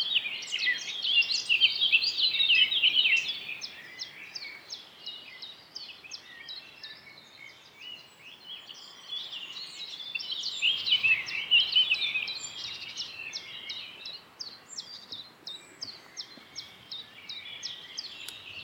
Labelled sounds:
Song Thrush (Turdus philomelos)
- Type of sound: song